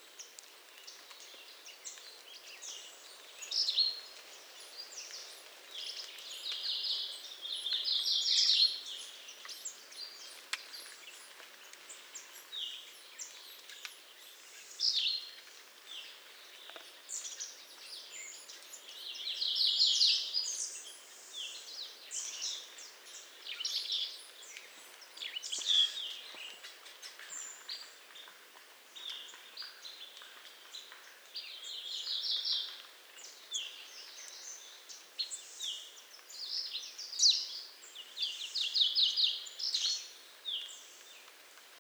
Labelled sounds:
Painted Whitestart (Myioborus pictus)
- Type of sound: song